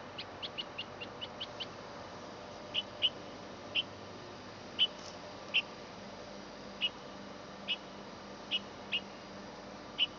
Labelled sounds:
Red-vented Bulbul (Pycnonotus cafer)